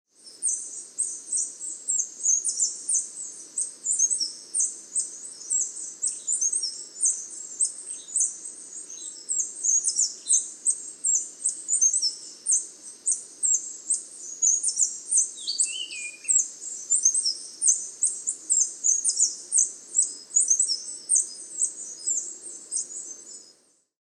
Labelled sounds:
Stripe-throated Hermit (Phaethornis striigularis)